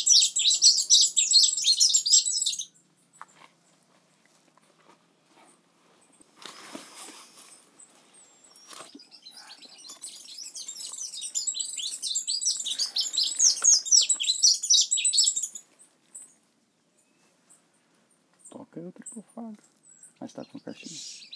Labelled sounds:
Citrine Warbler (Myiothlypis luteoviridis)